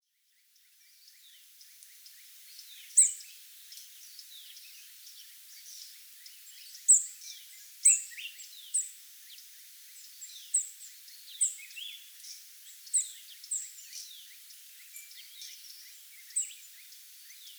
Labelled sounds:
Olive-backed Pipit (Anthus hodgsoni)
- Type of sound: call
- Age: adult
- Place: Doi San Ju - Doi Lang (near Malika), Mae Ai District, Chiang Mai, Thailand
- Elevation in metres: 1100
- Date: 2021-12-25 07:00